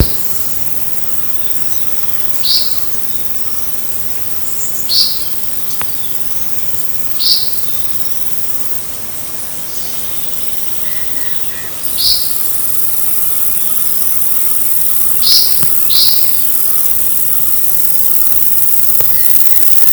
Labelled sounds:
Grey-headed Bulbul (Brachypodius priocephalus)
- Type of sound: call
- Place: Konni IBA, Konni Forest Division, Pathanamthitta, Kerala, India
- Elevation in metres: 80
- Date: 2016-11-20 12:30